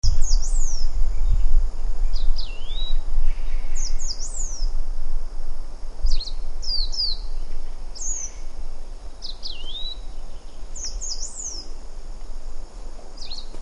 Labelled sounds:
White-naped Brushfinch (Atlapetes albinucha)
- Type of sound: song
- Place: Lagos de Montebello, Lago Pojoj entrance road, Mexico
- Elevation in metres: 1500
- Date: 2007-06-16 08:00